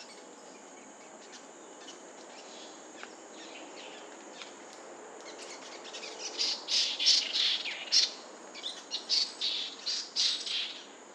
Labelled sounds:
Pin-striped Tit-Babbler (Mixornis gularis)